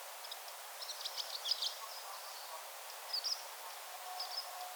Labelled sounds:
Barn Swallow (Hirundo rustica)
- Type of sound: call
- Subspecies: tytleri
- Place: Baikal Ringing Station, Tankhoy, Irkutsk, Russian Federation
- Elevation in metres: 440
- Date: 2018-06-04 09:26